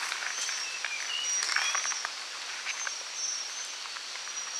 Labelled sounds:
Forest Rock Thrush (Monticola sharpei)
- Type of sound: song
- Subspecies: erythronotus
- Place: Antsakoabe, Antsiranana Rural, Antsiranana, Madagascar
- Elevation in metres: 1100
- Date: 2012-11-29 10:30